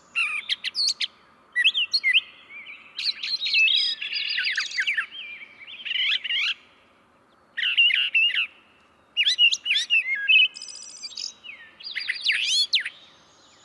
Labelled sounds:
Brown Thrasher (Toxostoma rufum)